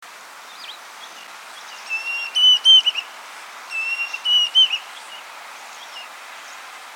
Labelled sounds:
Diederik Cuckoo (Chrysococcyx caprius)
- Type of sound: song
- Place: Benfontijn Gamereserve, Lejweleputswa, Free State, South Africa
- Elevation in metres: 1200
- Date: 2013-01-06